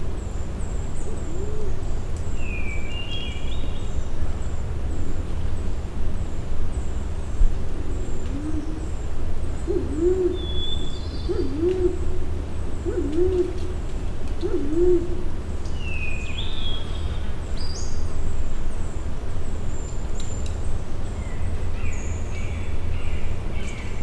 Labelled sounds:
Band-tailed Pigeon (Patagioenas fasciata)
- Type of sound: song